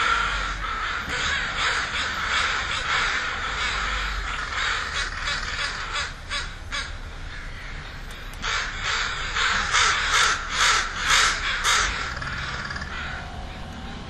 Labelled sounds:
American Crow (Corvus brachyrhynchos)
- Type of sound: call